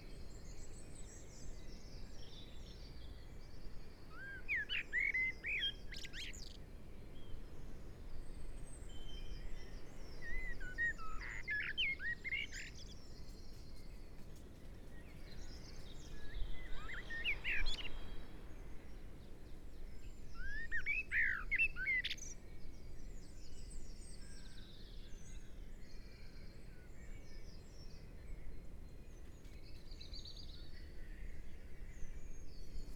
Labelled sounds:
Common Blackbird (Turdus merula)
- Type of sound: song